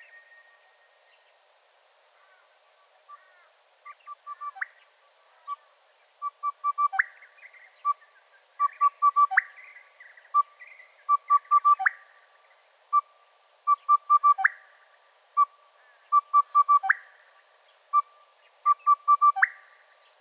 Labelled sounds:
Crested Bellbird (Oreoica gutturalis)
- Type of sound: song